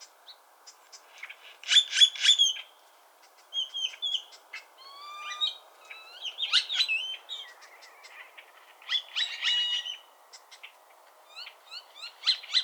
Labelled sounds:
Great-tailed Grackle (Quiscalus mexicanus)